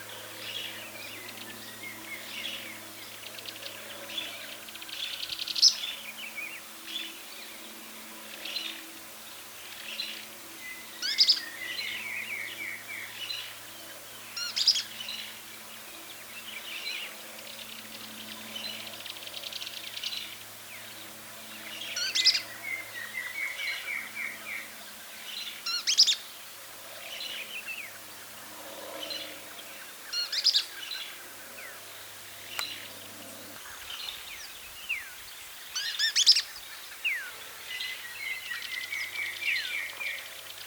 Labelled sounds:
Mouse-colored Tyrannulet (Phaeomyias murina)
- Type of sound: song